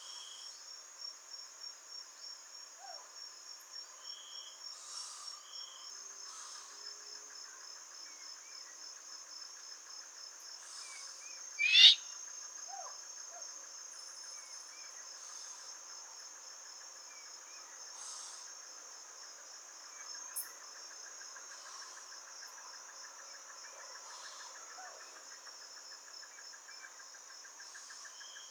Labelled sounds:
Brown Fish Owl (Ketupa zeylonensis)
- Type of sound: begging call